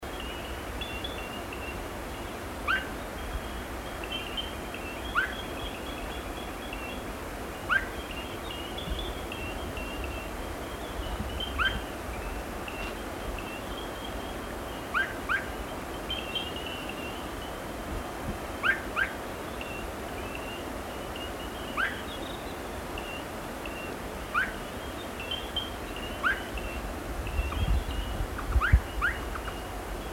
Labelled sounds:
Blackish Tapaculo (Scytalopus latrans)
- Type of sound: call, song
- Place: Zamora-Chinchipe: above Río Blanco, Ecuador
- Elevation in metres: 2580
- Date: 2006-03-18 18:40